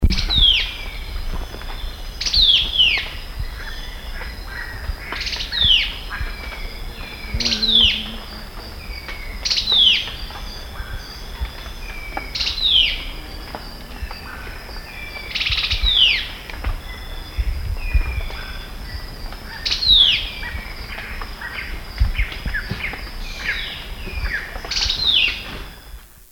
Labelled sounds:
Spot-winged Antbird (Myrmelastes leucostigma)
- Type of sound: call
- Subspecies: subplumbeus
- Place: Orellana: 'Maxus' road km 37 (27 km SSE Pompeya), Ecuador
- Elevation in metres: 250
- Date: 1994-07-11